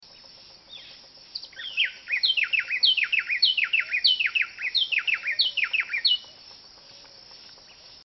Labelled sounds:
Buff-breasted Wren (Cantorchilus leucotis)
- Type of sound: song
- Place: Finca San Jorge, Morelia/Caquetá, Colombia
- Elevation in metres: 240
- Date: 2020-01-17 10:00